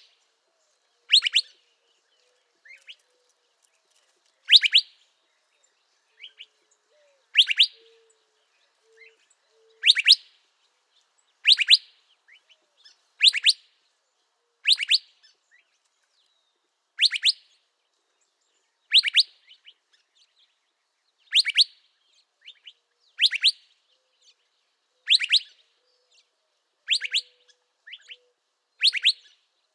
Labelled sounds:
Curve-billed Thrasher (Toxostoma curvirostre)
- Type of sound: alarm call